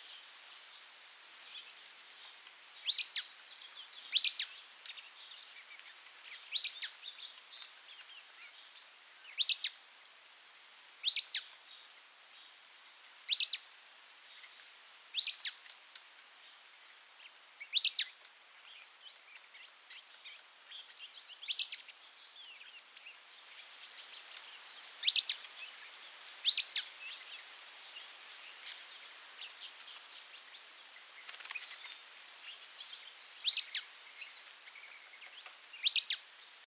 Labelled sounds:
Sulphur-bellied Flycatcher (Myiodynastes luteiventris)
- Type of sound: begging call